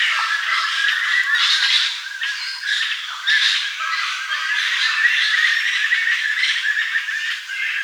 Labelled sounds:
Greater Necklaced Laughingthrush (Pterorhinus pectoralis)
- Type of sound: call
- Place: Soraipung, Dehing Patkai Wildlife Sanctuary, Assam, India
- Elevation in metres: 170
- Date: 2024-02-10 09:30